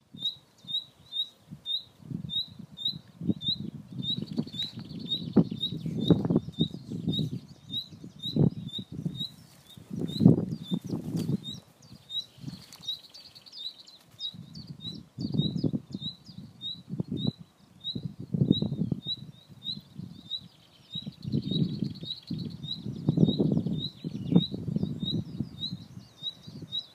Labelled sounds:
Common Nightingale (Luscinia megarhynchos)
- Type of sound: alarm call
- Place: Rochford District (near Great Wakering), Essex, England, United Kingdom
- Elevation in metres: 0
- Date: 2017-06-22 08:00
- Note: Adult nightingales alarm calling to fledged chicks